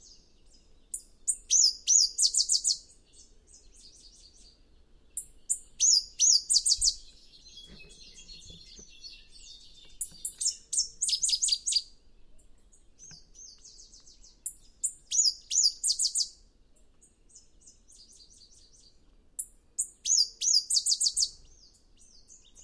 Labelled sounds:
Rusty-crowned Ground Sparrow (Melozone kieneri)
- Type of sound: song